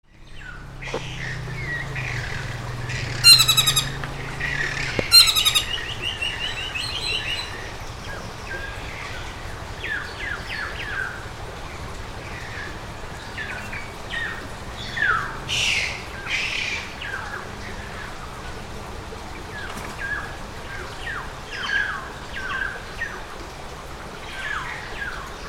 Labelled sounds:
New Zealand Kaka (Nestor meridionalis)
- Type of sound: call, Saddleback in parts, river noise in the background
- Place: Zealandia, Wellington, New Zealand
- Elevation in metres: 140
- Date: 2016-11-05 14:00